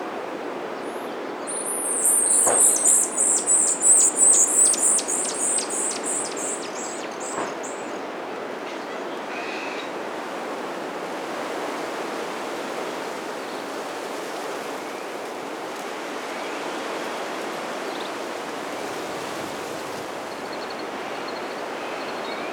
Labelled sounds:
White-eared Ground Sparrow (Melozone leucotis)
- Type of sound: call
- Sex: male
- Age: adult
- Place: Reserva Curi-Cancha, Monteverde, Puntarenas, Costa Rica
- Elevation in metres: 1500
- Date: 2024-02-13 07:00